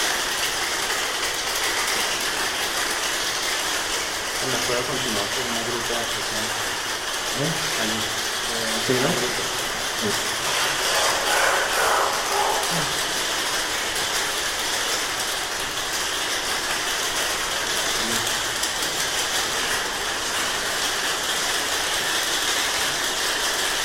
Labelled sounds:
Oilbird (Steatornis caripensis)
- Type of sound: song